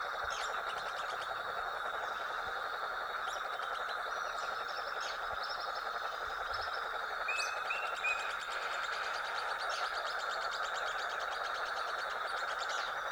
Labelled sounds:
Greater Ani (Crotophaga major)
- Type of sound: call